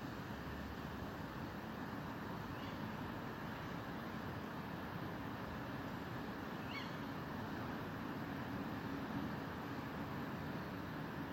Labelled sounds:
Tawny Owl (Strix aluco)
- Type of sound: call